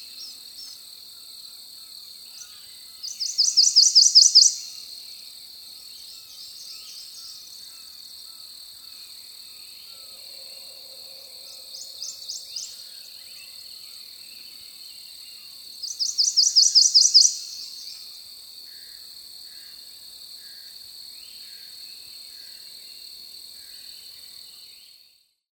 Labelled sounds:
Prothonotary Warbler (Protonotaria citrea)
- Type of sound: song